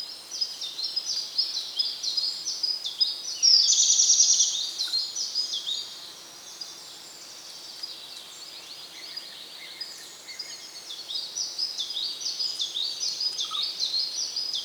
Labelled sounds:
Common Chiffchaff (Phylloscopus collybita)
- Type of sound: song